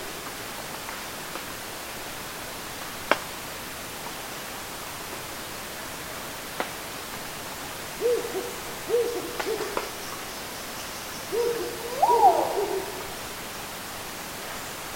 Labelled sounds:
African Wood Owl (Strix woodfordii)
- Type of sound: call